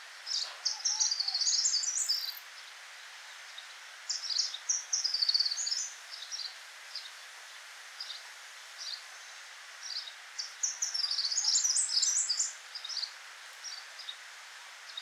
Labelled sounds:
Purple-banded Sunbird (Cinnyris bifasciatus)
- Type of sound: song